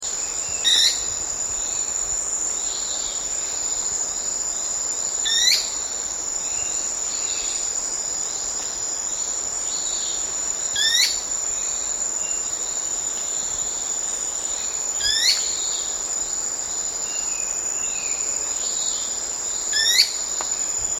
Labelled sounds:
Brownish Twistwing (Cnipodectes subbrunneus)
- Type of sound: call
- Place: Cana, Darien Province, Panama
- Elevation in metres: 500
- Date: 2009-06-21 9:00